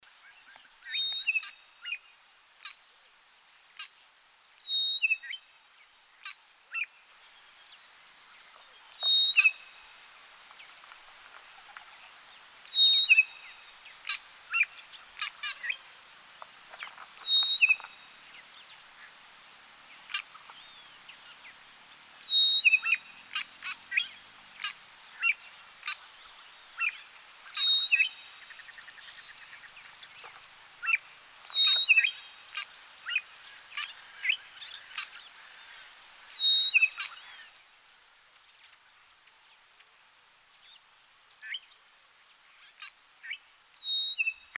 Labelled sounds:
Rosy-patched Bushshrike (Telophorus cruentus)
- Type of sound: song
- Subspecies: hilgerti
- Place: Shaba National Reserve, Kenya
- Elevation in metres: 800
- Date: 2018-11-15 07:00